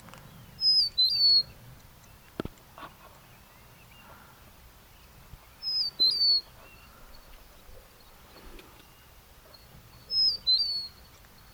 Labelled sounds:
Rufous-naped Lark (Mirafra africana)
- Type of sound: song
- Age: adult
- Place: Waveren near Bultfontein rd, Bloemfontein, Free State, South Africa
- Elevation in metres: 1300
- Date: 2020-01-04 09:00